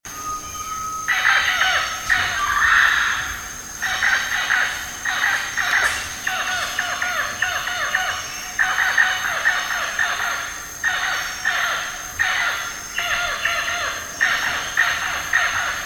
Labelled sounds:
Southern Mealy Amazon (Amazona farinosa)
- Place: PNN Chiribiquete, cunaré- Amú, Colombia
- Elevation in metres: 350
- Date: 2001-01-02